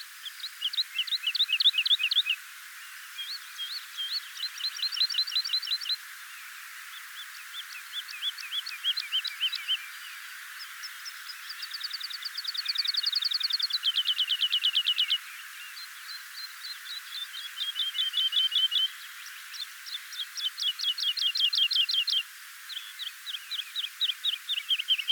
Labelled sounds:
Woodlark (Lullula arborea)
- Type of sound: song